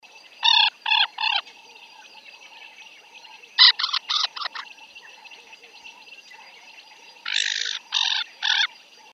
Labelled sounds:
African Jacana (Actophilornis africanus)
- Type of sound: call
- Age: adult
- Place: Carinde, Zumbo, Tete, Mozambique
- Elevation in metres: 320
- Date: 1968-11-15 08:30